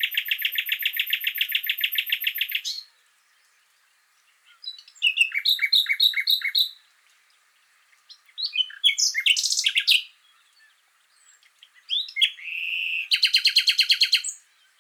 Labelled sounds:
Common Nightingale (Luscinia megarhynchos)
- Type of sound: song